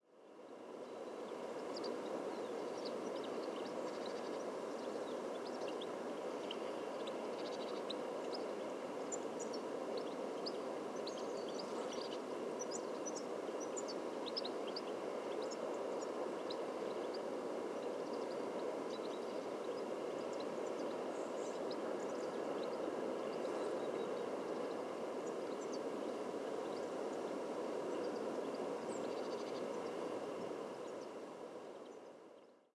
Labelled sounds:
European Goldfinch (Carduelis carduelis)
- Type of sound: call, flight call
- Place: Landsort, Nynäshamn Municipality, Stockholms län, Sweden
- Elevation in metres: 10
- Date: 2023-12-23 09:00